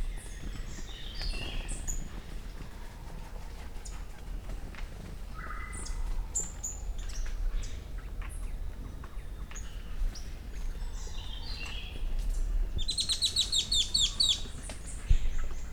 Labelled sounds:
Black-throated Antbird (Myrmophylax atrothorax)
- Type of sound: song